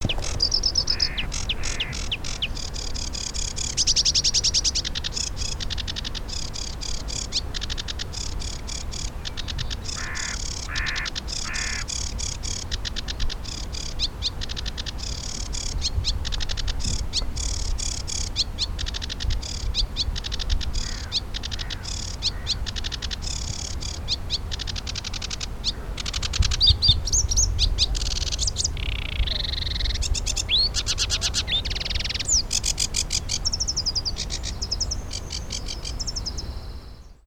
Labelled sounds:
Sedge Warbler (Acrocephalus schoenobaenus)
- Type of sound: song
- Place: Dublin, Dublin City, County Dublin, Ireland
- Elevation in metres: 0
- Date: 2017-05-27 08:00